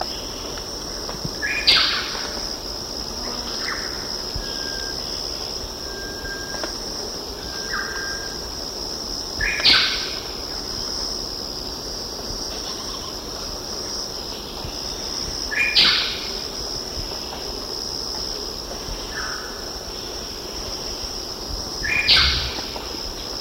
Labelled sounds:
Black-sided Robin (Poecilodryas hypoleuca)
- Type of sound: song
- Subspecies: hermani
- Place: Waropen Atas, Papua, Indonesia
- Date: 2007-05-07 11:50